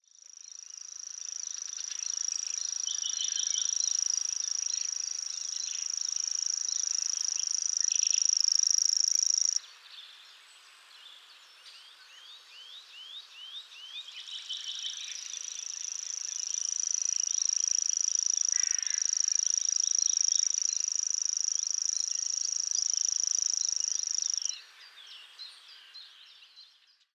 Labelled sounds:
Common Grasshopper Warbler (Locustella naevia)
- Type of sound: song
- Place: Arrondissement de Mamers (near Connerré), Sarthe, Pays de la Loire, France
- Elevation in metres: 60
- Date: 2022-05-26 11:00